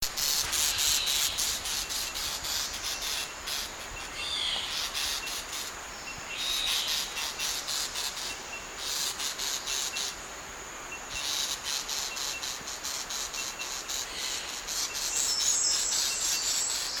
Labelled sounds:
Sao Tome Paradise Flycatcher (Terpsiphone atrochalybeia)
- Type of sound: call
- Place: Monte Carmo, Sao Tome
- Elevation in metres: 130
- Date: 2016-08-16 10:00